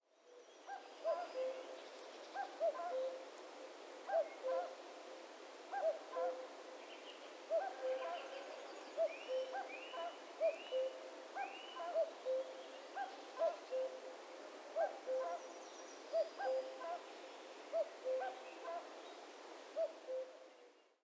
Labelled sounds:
Common Cuckoo (Cuculus canorus)
- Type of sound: aberrant, song
- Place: ROD Browarnik (near Tychy), Tychy, śląskie, Poland
- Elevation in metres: 260
- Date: 2020-05-22 19:55